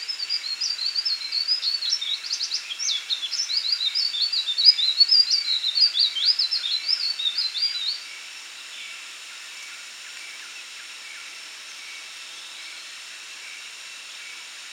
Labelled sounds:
Verditer Flycatcher (Eumyias thalassinus)
- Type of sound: song